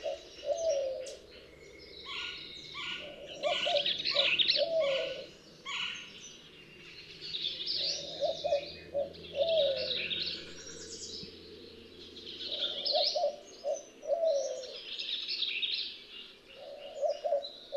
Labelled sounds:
White-winged Dove (Zenaida asiatica)
- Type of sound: song